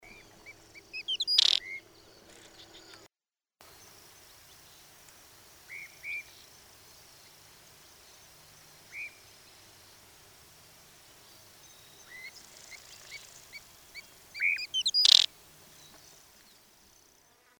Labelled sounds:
Bearded Tachuri (Polystictus pectoralis)
- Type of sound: song
- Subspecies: pectoralis
- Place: Itirapina, SP, Brazil
- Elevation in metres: 750
- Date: 2002-12-20 08:00
- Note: Grassland with scattered bushes. Two display flights by a single bird. The bird would remain perched on a bush or on the grass for some time and then would make a short display flight, giving the explosive note at the highest point